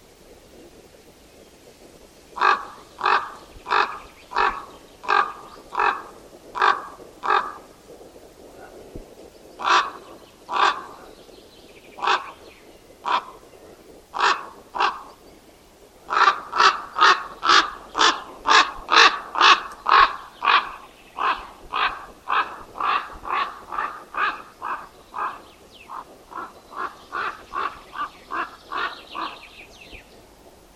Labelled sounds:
Northern Raven (Corvus corax)
- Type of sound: call